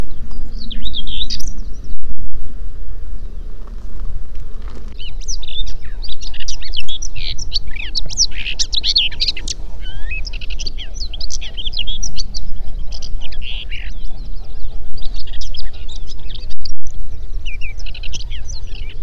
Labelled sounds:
Common Whitethroat (Curruca communis)
- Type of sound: song
- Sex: male
- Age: adult
- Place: Tacumshin Lake (East End), County Wexford, Ireland
- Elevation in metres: 0
- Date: 2022-05-15 06:30